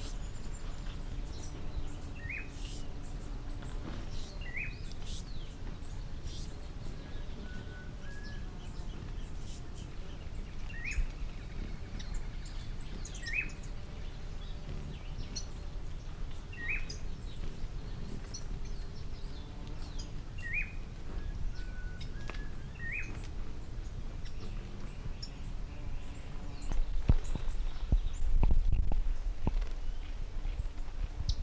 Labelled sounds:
Superciliaried Hemispingus (Thlypopsis superciliaris)